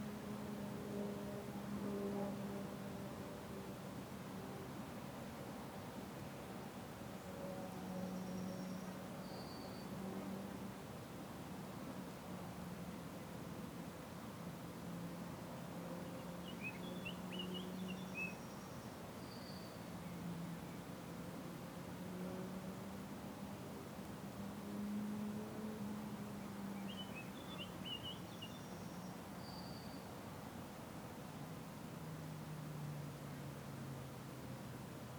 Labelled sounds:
Yellowhammer (Emberiza citrinella)